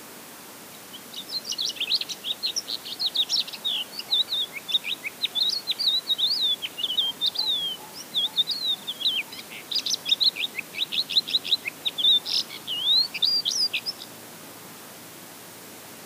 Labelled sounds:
Thekla's Lark (Galerida theklae)
- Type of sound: flight call, song
- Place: Cabranosa, Sagres, Vila do Bispo, Faro, Portugal
- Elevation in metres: 60
- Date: 2020-10-07 11:30